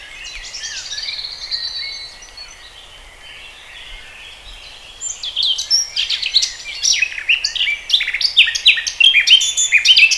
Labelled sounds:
Eurasian Blackcap (Sylvia atricapilla)
- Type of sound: song